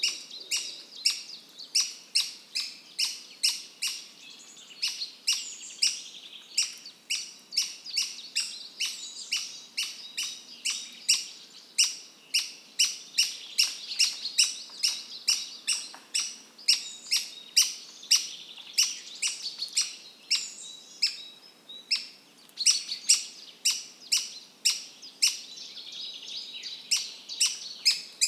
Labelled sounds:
Great Spotted Woodpecker (Dendrocopos major)
- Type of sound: call